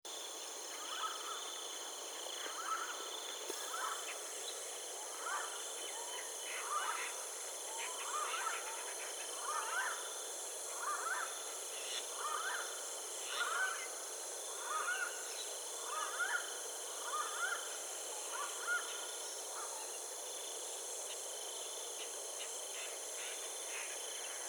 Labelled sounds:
Grey-headed Fish Eagle (Haliaeetus ichthyaetus)
- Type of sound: call, duet
- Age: adult
- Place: Clementi Forest, Singapore
- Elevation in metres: 40
- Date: 2021-10-31 08:00
- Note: 30 minutes after the recording, a large eagle's nest was discovered high in an albizia tree where the call was coming from, but the adult birds were not in the nest by that time